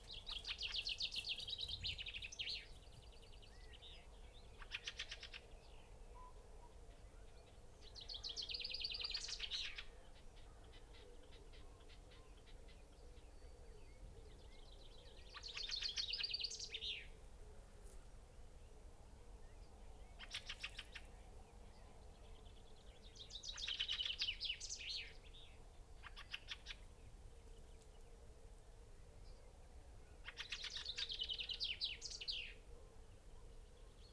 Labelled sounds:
Fieldfare (Turdus pilaris)